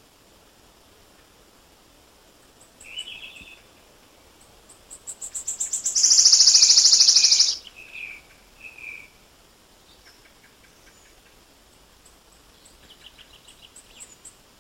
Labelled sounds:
Wood Warbler (Phylloscopus sibilatrix)